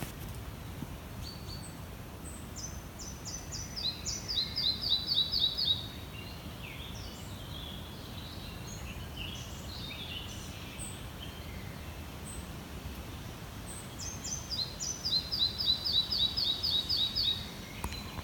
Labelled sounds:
Red-breasted Flycatcher (Ficedula parva)
- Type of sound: song
- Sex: male
- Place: Asker, Akershus, Norway
- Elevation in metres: 100
- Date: 2018-05-21 13:38